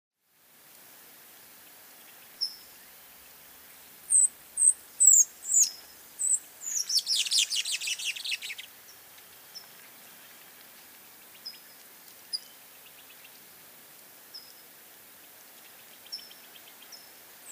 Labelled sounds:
California Towhee (Melozone crissalis)
- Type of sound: call
- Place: plateau road south of Monument Road, San Diego, San Diego County, California, United States
- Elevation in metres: 80
- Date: 2015-04-06 07:42
- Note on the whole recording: interacting pair